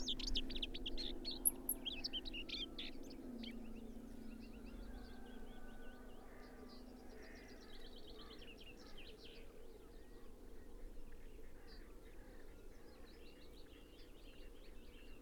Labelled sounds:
Lesser Whitethroat (Curruca curruca)
- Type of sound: song
- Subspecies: curruca
- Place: Ryedale District, (near West Lutton), North Yorkshire, England, United Kingdom
- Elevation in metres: 100
- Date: 2019-04-21 07:06